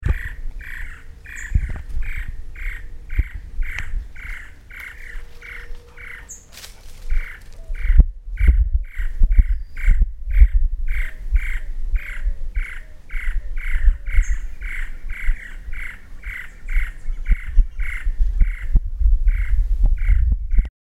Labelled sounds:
Great Antshrike (Taraba major)
- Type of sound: alarm call
- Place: Israelândia, Israelândia, Goiás, Brazil
- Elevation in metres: 420
- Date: 2016-05-14 08:05
- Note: In semideciduous forest from mountain range of Pesque Pague Projeto Pirarucu